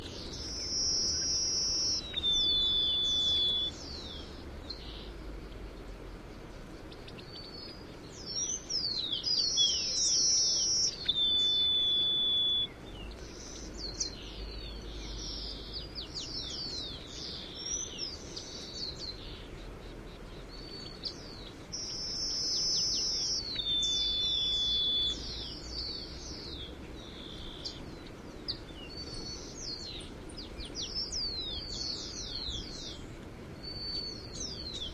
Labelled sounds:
Paramo Seedeater (Catamenia homochroa)
- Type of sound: song
- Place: Nevado del Ruiz, Colombia
- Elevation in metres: 4100
- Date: 2016-08-18 07:30